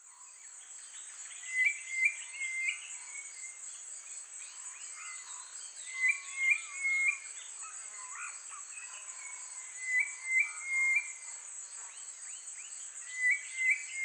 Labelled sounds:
Orange-breasted Bushshrike (Chlorophoneus sulfureopectus)
- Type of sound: song
- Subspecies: sulfureopectus
- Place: Mpak, Ziguinchor, Casamance, Senegal
- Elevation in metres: 30
- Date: 2019-07-06 07:30